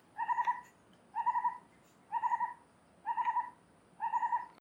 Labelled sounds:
Lineated Barbet (Psilopogon lineatus)
- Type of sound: song
- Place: Jurong Lake Gardens (near Singapore), Singapore
- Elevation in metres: 0
- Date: 2023-10-24 08:00